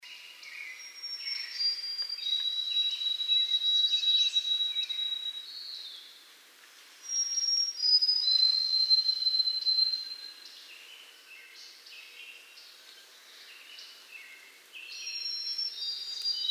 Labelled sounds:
White-throated Sparrow (Zonotrichia albicollis)
- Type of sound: song
- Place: Swan Lake Provincial Park, British Columbia, Canada
- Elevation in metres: 750
- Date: 2014-06-13 21:49